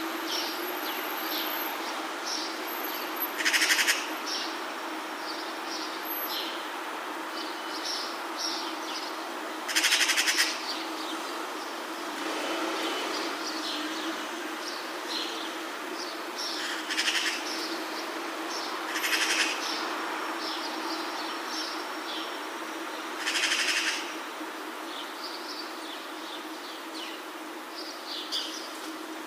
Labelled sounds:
Eurasian Magpie (Pica pica)
- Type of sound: call